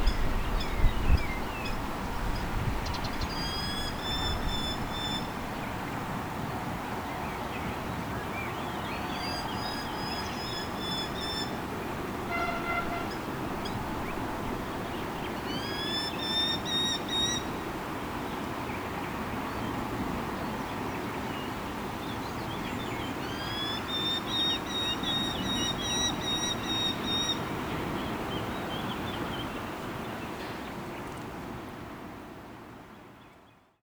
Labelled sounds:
Eurasian Hobby (Falco subbuteo)